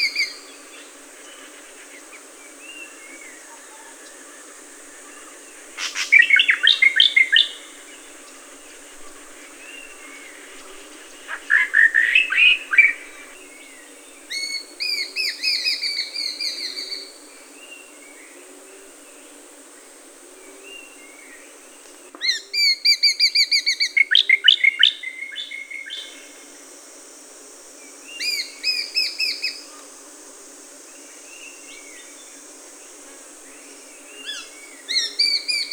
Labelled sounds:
Bronzed Drongo (Dicrurus aeneus)
- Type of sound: call